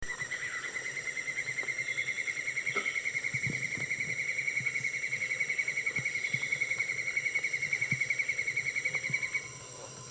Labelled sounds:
Black-and-yellow Broadbill (Eurylaimus ochromalus)
- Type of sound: song
- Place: Gomantong Caves, Kinabatangan, Sabah, Malaysia
- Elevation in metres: 30
- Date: 2014-09-18 15:30